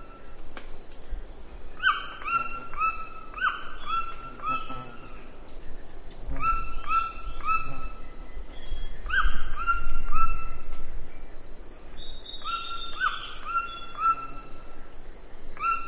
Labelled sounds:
White-throated Toucan (Ramphastos tucanus)
- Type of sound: song